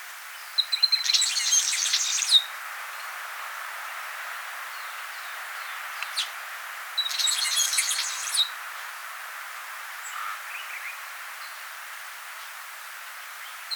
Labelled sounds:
Slender-billed Weaver (Ploceus pelzelni)
- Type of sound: song